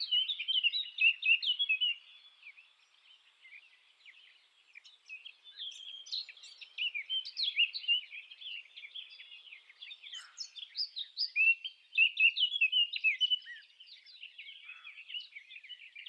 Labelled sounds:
Eurasian Blackcap (Sylvia atricapilla)
- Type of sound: song